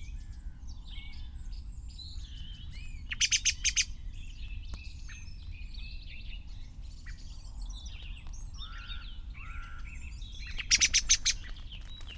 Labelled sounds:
European Robin (Erithacus rubecula)
- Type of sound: song